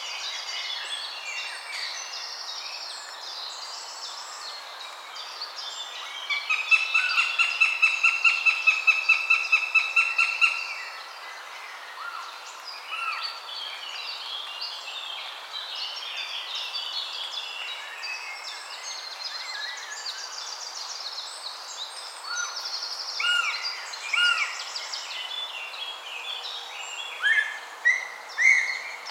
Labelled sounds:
Northern Goshawk (Accipiter gentilis)
- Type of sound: call